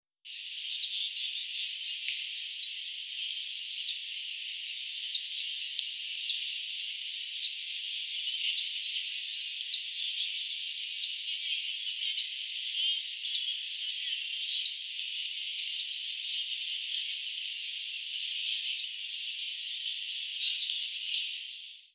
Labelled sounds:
Greenish Warbler (Phylloscopus trochiloides)
- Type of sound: call
- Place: St. Xavier's College Bus Stop (near Ahmedabad), Ahmedabad, Gujarat, India
- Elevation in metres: 50
- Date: 2022-10-11 14:08
- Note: The recording is trimmed by a few seconds from the original version and a highpass filter was applied with a passband limit of 2974 Hz. After applying the filter, it was normalized to -3 dB in Ocenaudio. A bird was foraging in the canopy while hopping branches continuously. It was seen moderately well vocalizing although not many prominent features were visible in the field. This bird was identified by its call